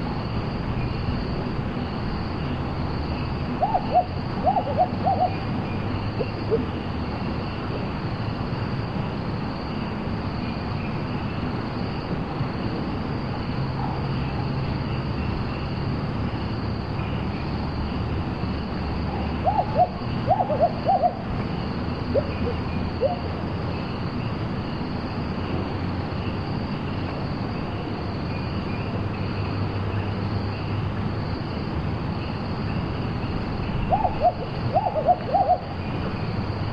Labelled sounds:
African Wood Owl (Strix woodfordii)
- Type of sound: call